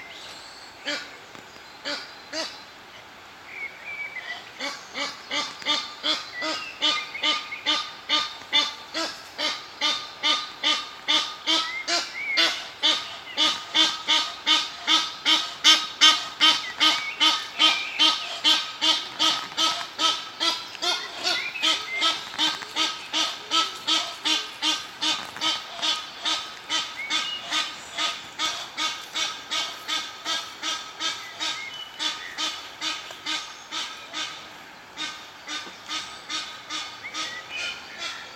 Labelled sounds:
Egyptian Goose (Alopochen aegyptiaca)
- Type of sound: call